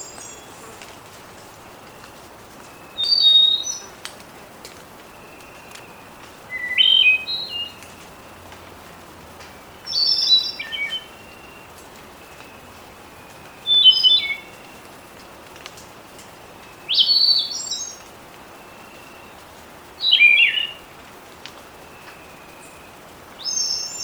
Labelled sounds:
Ruddy-capped Nightingale-Thrush (Catharus frantzii)
- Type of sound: song